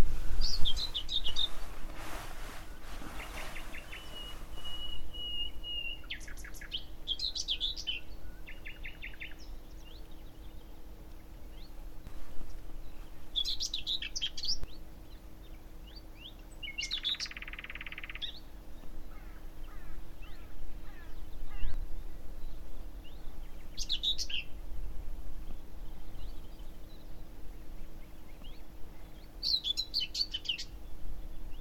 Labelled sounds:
Common Whitethroat (Curruca communis)
- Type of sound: song